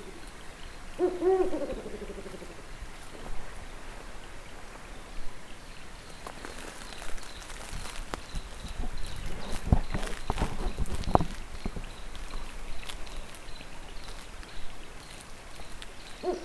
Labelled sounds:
Lesser Horned Owl (Bubo magellanicus)
- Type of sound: song